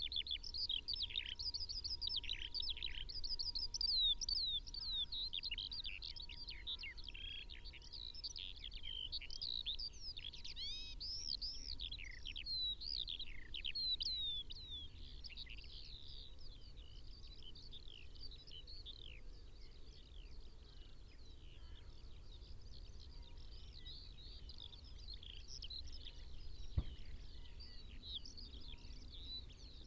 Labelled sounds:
Eurasian Skylark (Alauda arvensis)
- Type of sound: song